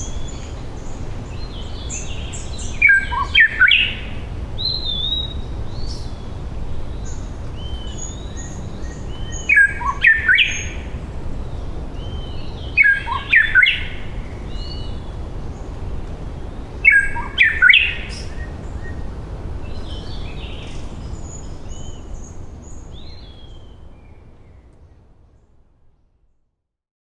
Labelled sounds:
Rosy Thrush-tanager (Rhodinocichla rosea)
- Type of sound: song